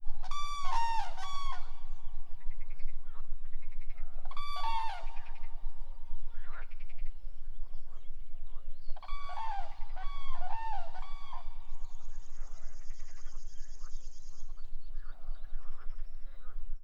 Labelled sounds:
Common Crane (Grus grus)
- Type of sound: alarm call, flight call
- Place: Vorpommern-Greifswald (near Bugewitz), Mecklenburg-Vorpommern, Germany
- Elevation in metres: 0
- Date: 2022-06-07 21:30